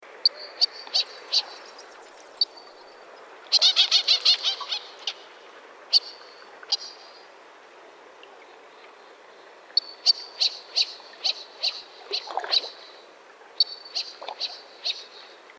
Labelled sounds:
Madagascar Grebe (Tachybaptus pelzelnii)
- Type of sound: call
- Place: Bemenavika, Madagascar
- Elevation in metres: 1700
- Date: 2019-08-13